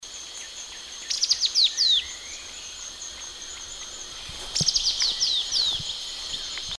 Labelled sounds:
Madagascar Cuckooshrike (Ceblepyris cinereus)
- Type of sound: song
- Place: Ankarafantsika National Park, Mahajanga Province, Madagascar
- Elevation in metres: 110
- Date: 2013-12-04 09:30